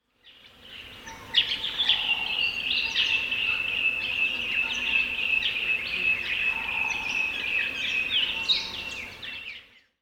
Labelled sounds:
Black-chinned Honeyeater (Melithreptus gularis)
- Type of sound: song
- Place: Glen Alice, New South Wales, Australia
- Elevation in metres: 950
- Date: 2013-11-14 15:30